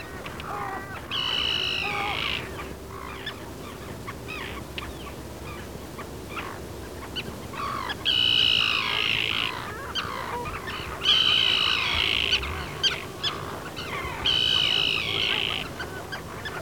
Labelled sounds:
Common Tern (Sterna hirundo)
- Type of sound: call
- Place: Orbetello lagoon, Orbetello, Italy
- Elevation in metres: 0
- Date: 2006-04-13 06:00
- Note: contact calls between pairs near the colony